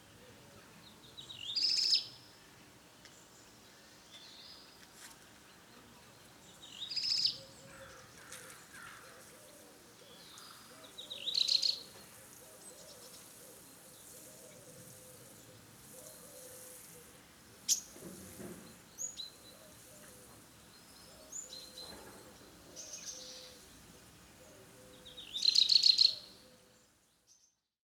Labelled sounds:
Black Redstart (Phoenicurus ochruros)
- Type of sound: song